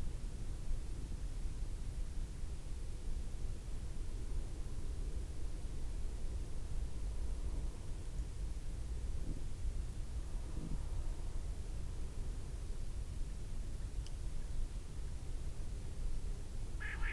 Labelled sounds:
Common Quail (Coturnix coturnix)
- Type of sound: song